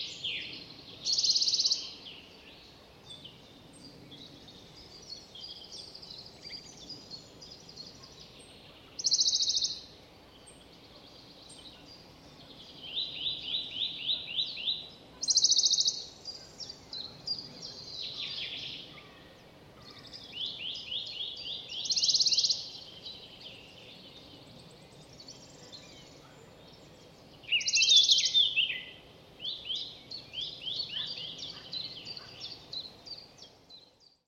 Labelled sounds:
Eurasian Nuthatch (Sitta europaea)
- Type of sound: song